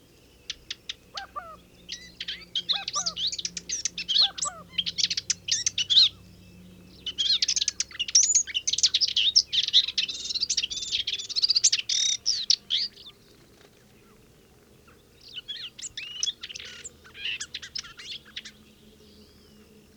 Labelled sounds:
Western Subalpine Warbler (Curruca iberiae)
- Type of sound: alarm call, song
- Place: Riez, Alpes-de-Haute-Provence, Provence-Alpes-Côte d'Azur, France
- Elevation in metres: 650
- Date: 2021-04-10 12:56